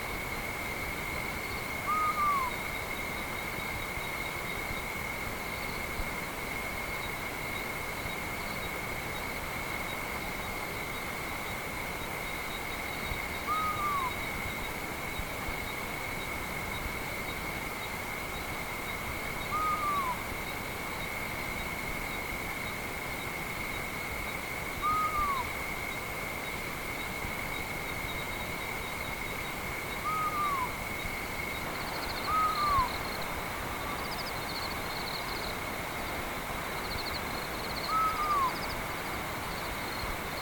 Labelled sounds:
Luzon Scops Owl (Otus longicornis)
- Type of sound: song